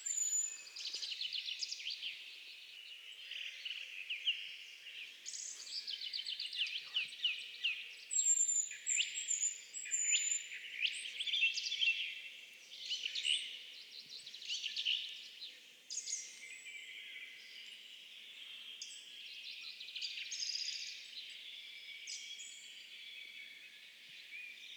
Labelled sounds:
Hazel Grouse (Tetrastes bonasia)
- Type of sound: song